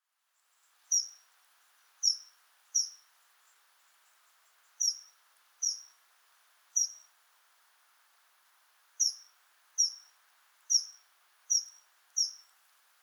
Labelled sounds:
Dunnock (Prunella modularis)
- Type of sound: call
- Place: Groot Rietveld, Kallo, Oost-Vlaanderen, Belgium
- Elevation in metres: 0
- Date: 2021-12-06 12:00